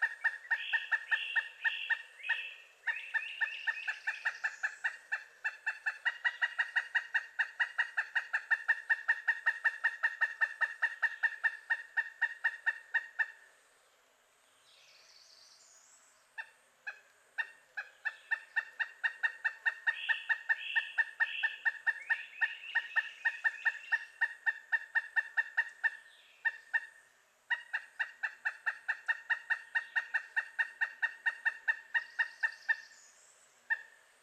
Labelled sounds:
Pileated Woodpecker (Dryocopus pileatus)
- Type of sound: call